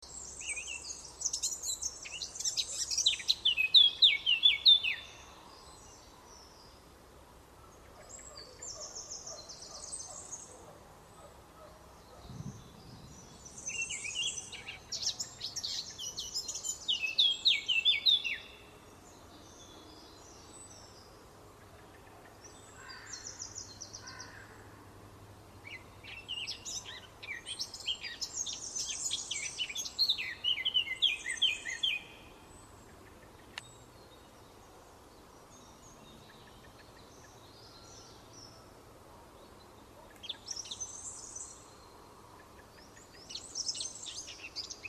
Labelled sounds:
Eurasian Blackcap (Sylvia atricapilla)
- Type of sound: song
- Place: Margem do Rio Minho, Vila Nova de Cerveira, Viana do Castelo, Portugal
- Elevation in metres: 0
- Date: 2018-06-23 07:05